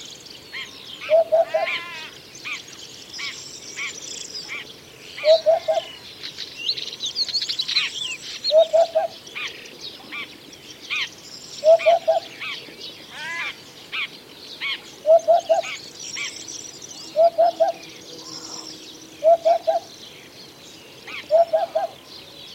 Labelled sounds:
Eurasian Hoopoe (Upupa epops)
- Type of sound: song